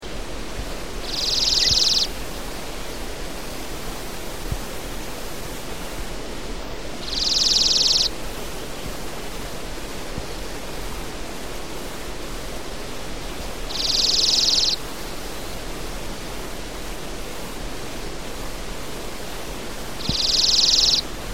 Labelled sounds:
Band-tailed Seedeater (Catamenia analis)
- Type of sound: song
- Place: Bolivia Along road down to the Río Khatu; near Inquisivi, La Paz 2050 -, Bolivia
- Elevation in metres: 2900
- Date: 1994-01-28 7:30